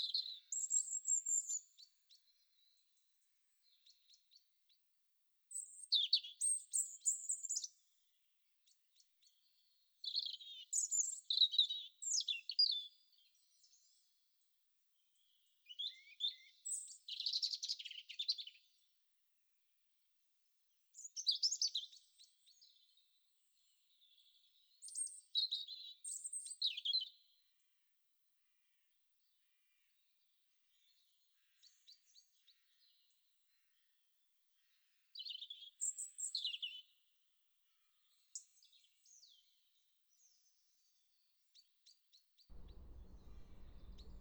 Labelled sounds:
European Robin (Erithacus rubecula)
- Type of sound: dawn song